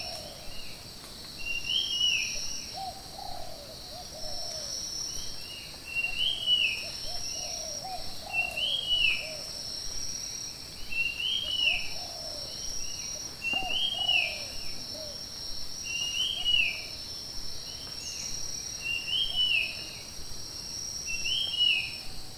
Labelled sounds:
Puff-throated Babbler (Pellorneum ruficeps)
- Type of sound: song